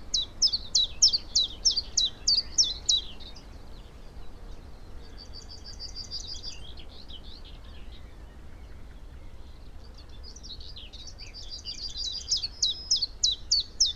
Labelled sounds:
Common Chiffchaff (Phylloscopus collybita)